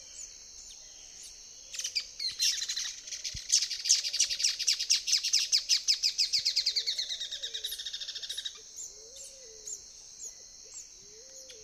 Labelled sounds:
Orinoco Softtail (Thripophaga cherriei)
- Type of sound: song
- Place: Amazonas, Venezuela
- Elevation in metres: 90
- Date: 2006-12-20 06:00
- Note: Recorded in riverine forest, east bank of the Orinoco river (river is international boundary). Individual found in midstorey in partially flooded forest, usually in dark areas. Pair was moving in loose association. File has been edited